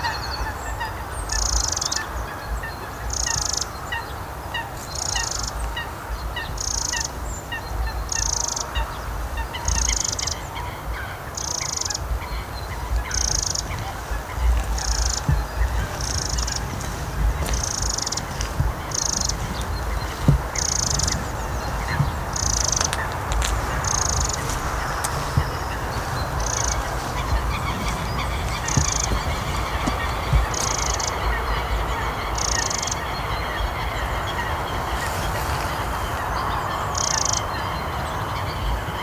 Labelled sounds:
Eurasian Wren (Troglodytes troglodytes)
- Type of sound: alarm call